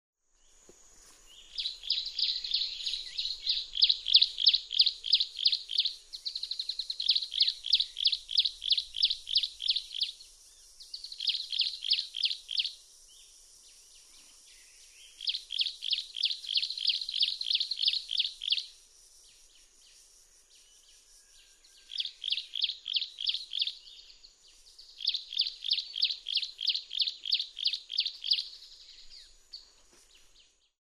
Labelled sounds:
Buff-throated Apalis (Apalis rufogularis)
- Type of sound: song
- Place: Semuliki National Park, Bundibugyo, Western Region, Uganda
- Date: 2022-06-21 15:00